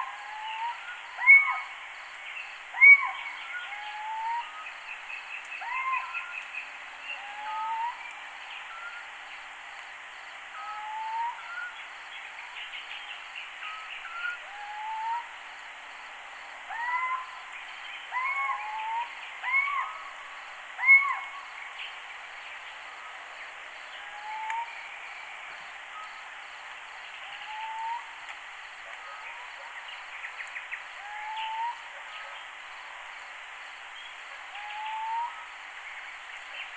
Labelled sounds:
Little Owl (Athene noctua)